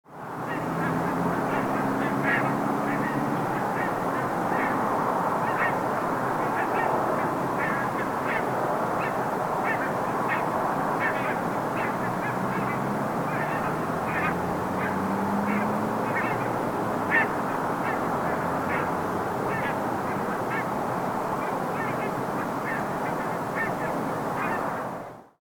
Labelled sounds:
Barnacle Goose (Branta leucopsis)
- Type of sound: flight call, nocturnal flight call
- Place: Helsinki, Helsinki, Uusimaa, Finland
- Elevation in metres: 40
- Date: 2018-10-20 02:19